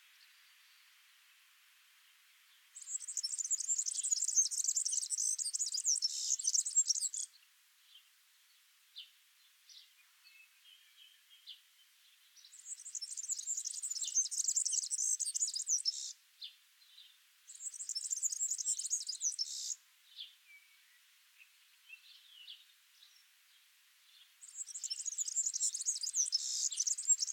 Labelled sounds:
European Serin (Serinus serinus)
- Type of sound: song